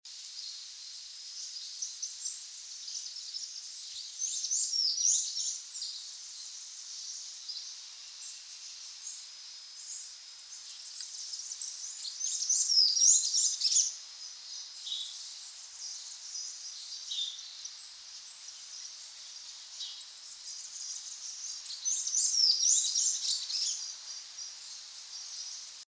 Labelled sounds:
Golden-chevroned Tanager (Thraupis ornata)
- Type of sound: song
- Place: Centro, Pomerode, Santa Catarina, Brazil
- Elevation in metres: 50
- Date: 2009-09-26